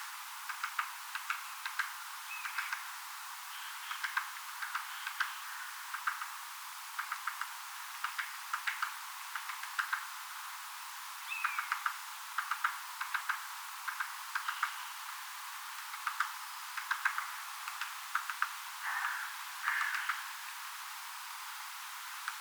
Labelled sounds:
Great Spotted Woodpecker (Dendrocopos major)
- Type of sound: drumming
- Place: Brin-sur-Seille, Meurthe-et-Moselle, Grand Est, France
- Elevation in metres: 240
- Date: 2017-02-04 10:00